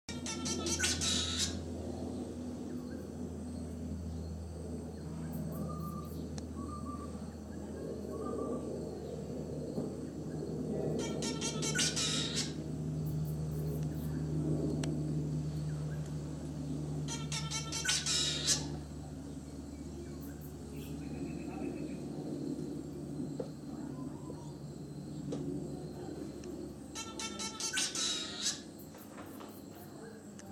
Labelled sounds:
Spangled Drongo (Dicrurus bracteatus)
- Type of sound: song
- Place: Trinity Park, Queensland, Australia
- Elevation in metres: 20
- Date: 2014-04-20 18:00
- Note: Unaltered recording